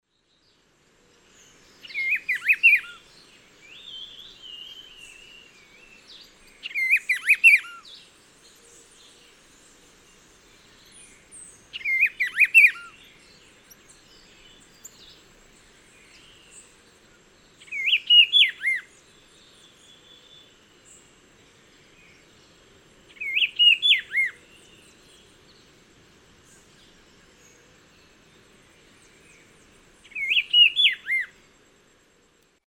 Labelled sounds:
Rufous-browed Peppershrike (Cyclarhis gujanensis)
- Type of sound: song
- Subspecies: virenticeps
- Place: Manabí: Río Ayampe, Ecuador
- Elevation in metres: 50
- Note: Moore et al. 2013: Bird Sounds of Ecuador DVD Same bird. Edited